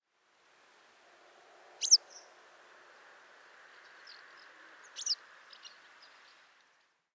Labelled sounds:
Western Yellow Wagtail (Motacilla flava)
- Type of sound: flight call
- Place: Mustvee, Mustvee Rural Municipality, Jõgeva maakond, Estonia
- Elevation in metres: 40
- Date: 2021-08-22 06:00
- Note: HPF NR. Ssp flava/thunbergi